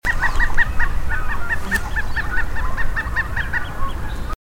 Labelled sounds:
Pileated Woodpecker (Dryocopus pileatus)
- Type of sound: call, song
- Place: Rocky Point Bird Observatory, Metchosin, Vancouver Island, BC, Canada
- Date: 2012-07-24 08:00